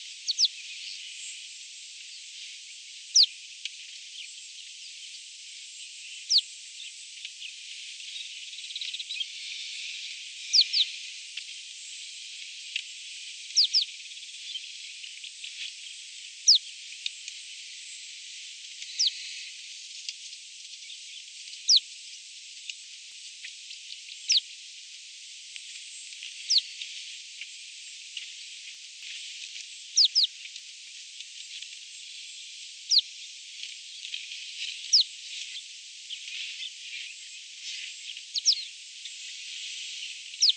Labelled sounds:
Fischer's Sparrow-Lark (Eremopterix leucopareia)
- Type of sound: call
- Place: Ngorongoro, Arusha Region, Tanzania
- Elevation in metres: 1600
- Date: 2018-06-12 16:00
- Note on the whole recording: Very often recorded call, in short dry open grassland of Serengeti . Maybe Eremopterix leucopareia.. but there is only one example of this bird on XC. Thank you in advance for your help. Bernard Following the posting of new examples very similar to my own recording, on XC in 2019 (XC510156 ), I think the identification that I proposed in 2017 is correct